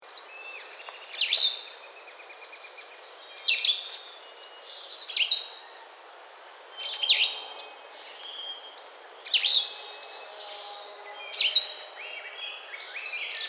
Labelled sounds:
Yellow-winged Vireo (Vireo carmioli)
- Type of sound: song
- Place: Sendero Los Quetzales, Chiriqui Province, Panama
- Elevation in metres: 2200
- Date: 2009-03-23 06:50